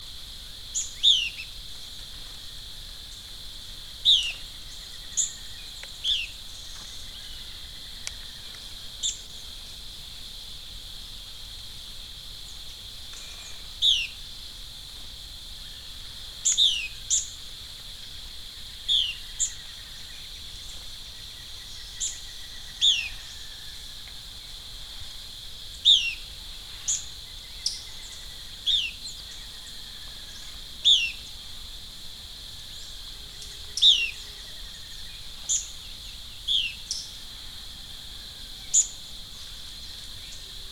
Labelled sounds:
Euler's Flycatcher (Lathrotriccus euleri)
- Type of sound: call
- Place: Carmo road, Rio de Janeiro, Brazil
- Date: 2004-07-28 08:00
- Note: ID certainty 100%. (Archiv. tape 325 side A track 45 seq. A)